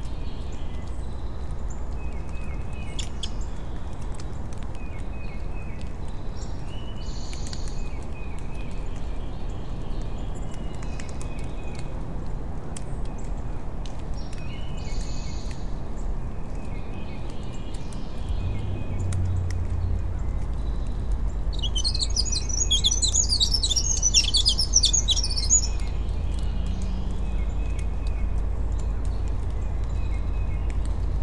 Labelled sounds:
Winter Wren (Troglodytes hiemalis)